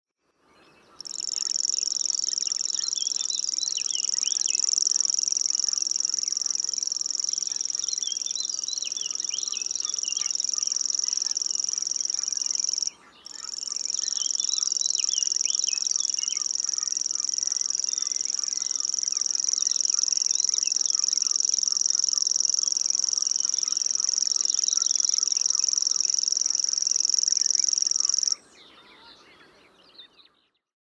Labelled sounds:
Common Grasshopper Warbler (Locustella naevia)
- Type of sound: song
- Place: Mechels Broek, Mechelen, Antwerpen, Belgium
- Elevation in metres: 0
- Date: 2020-04-23 07:30